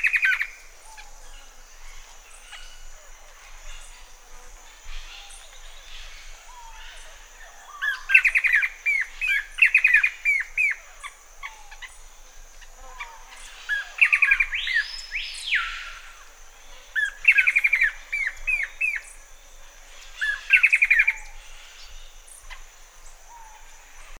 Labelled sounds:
Blackish Antbird (Cercomacroides nigrescens)
- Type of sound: song